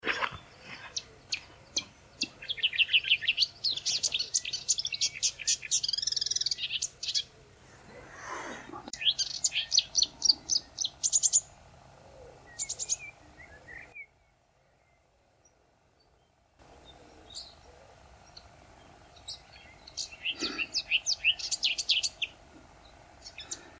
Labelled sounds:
Marsh Warbler (Acrocephalus palustris)
- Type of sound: song
- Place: Beaussais-sur-Mer, Côtes-d'Armor, Bretagne, France
- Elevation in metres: 0
- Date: 2019-05-30 22:00
- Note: 2 sounds exported from a video cut and paste together. The bird was on a little and fragmented reed patch on a ditch. It started to sing at night, around 10 p.m. In shadows, that really looked like a reed warbler but song seems to indicate a marsh warbler. Don't know this species well so